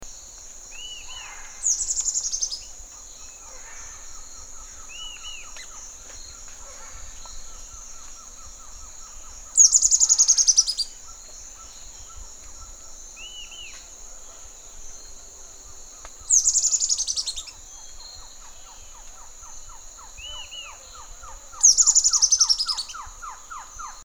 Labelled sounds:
Ornate Stipplethroat (Epinecrophylla ornata)
- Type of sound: call
- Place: Novo Repartimento, Pará, Brazil
- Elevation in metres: 90
- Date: 2017-06-19 09:00